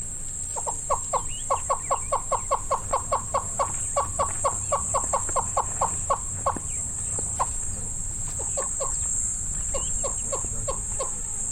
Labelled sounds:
Southern Yellow-billed Hornbill (Tockus leucomelas)
- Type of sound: call, song
- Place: Okaukuejo, Oshana Region, Namibia
- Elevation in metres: 1100
- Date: 2016-10-25 16:30